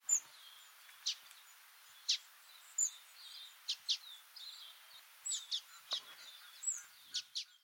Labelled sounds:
Swee Waxbill (Coccopygia melanotis)
- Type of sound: call
- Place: Kirstenbosch Botanical Garden, Cape Town, Western Cape, South Africa
- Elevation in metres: 130
- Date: 2016-11-12 08:00
- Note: A pair together, one or both birds calling 4 times in this cut